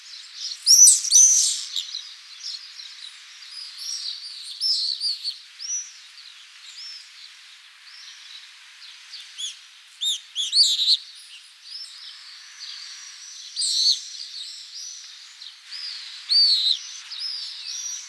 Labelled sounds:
Pallid Swift (Apus pallidus)
- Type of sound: flight call
- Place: Área Metropolitana de Sevilla (near Sevilla), Sevilla, Andalucía, Spain
- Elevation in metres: 30
- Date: 2018-06-30 09:00